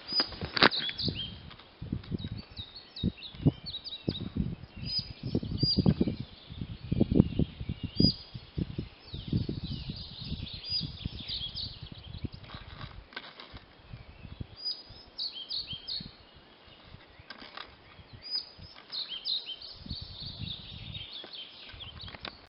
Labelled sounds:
Collared Flycatcher (Ficedula albicollis)
- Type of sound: song